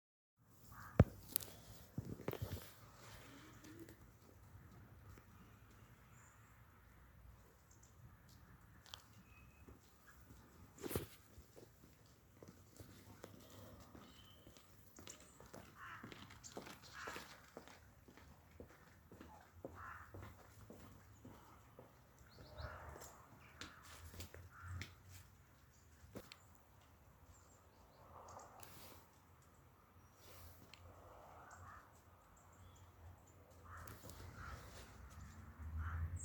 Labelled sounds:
Rook (Corvus frugilegus)
- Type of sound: call, flight call
- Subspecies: frugilegus
- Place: Gmina Kęty (near Kęty), Powiat oświęcimski, Małopolskie, Poland
- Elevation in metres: 280
- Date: 2021-11-12 12:00